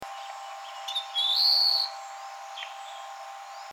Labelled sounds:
Grey-capped Greenfinch (Chloris sinica)
- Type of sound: call
- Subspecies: sinica
- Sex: male
- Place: Yu Jia Village nr Nan Jiao, Sichuan (not far from Chengdu), China
- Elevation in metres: 1200
- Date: 2012-06-06 15:05
- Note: Altitude is a guess. In a village. Same male as XC110727 but making a different type of call